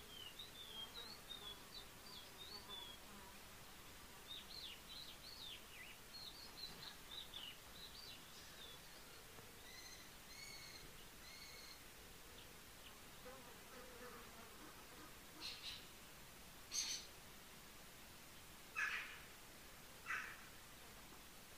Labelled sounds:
Lesser Kestrel (Falco naumanni)